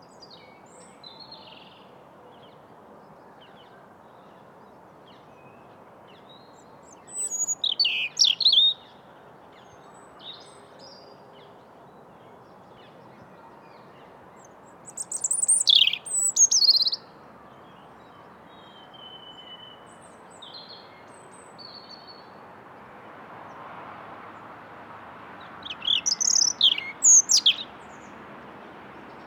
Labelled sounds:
European Robin (Erithacus rubecula)
- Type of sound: song